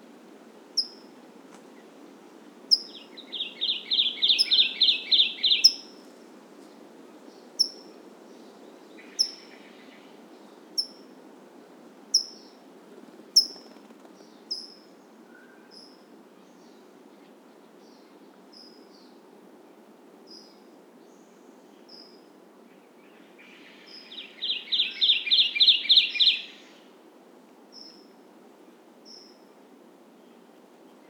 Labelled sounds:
Kentucky Warbler (Geothlypis formosa)
- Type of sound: song